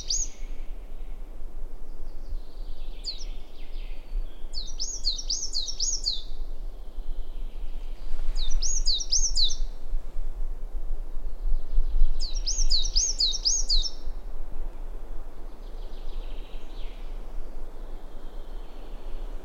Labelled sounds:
Coal Tit (Periparus ater)
- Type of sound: song